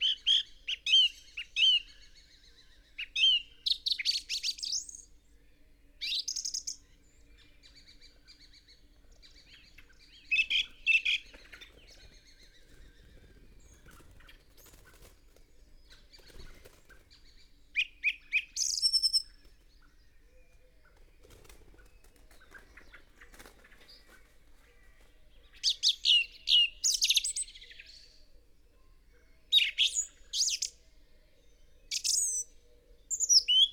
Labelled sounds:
Song Thrush (Turdus philomelos)
- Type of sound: song